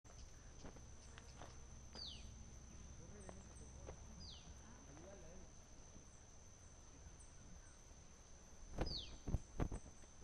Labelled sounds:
Bolivian Tyrannulet (Zimmerius bolivianus)
- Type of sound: call
- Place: Miguelito Pipeline Rd., Cochabamba dept., Bolivia
- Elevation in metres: 1700
- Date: 2016-09-12 10:00
- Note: One of the same birds as in XC349162 and XC354162, giving the "tew" call alone